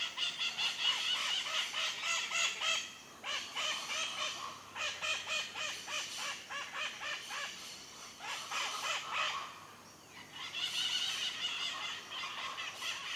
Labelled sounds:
White-eyed Parakeet (Psittacara leucophthalmus)
- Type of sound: song
- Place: Parque Zoobotanico/UFAC, Rio Branco, Acre, Brazil
- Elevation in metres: 160
- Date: 2016-10-23 09:30